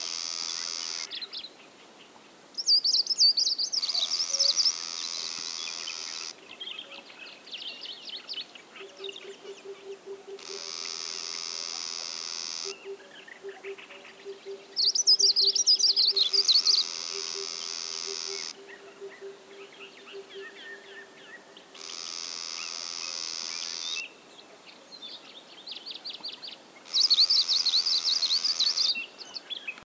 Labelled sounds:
Chinese Bush Warbler (Locustella tacsanowskia)
- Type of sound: song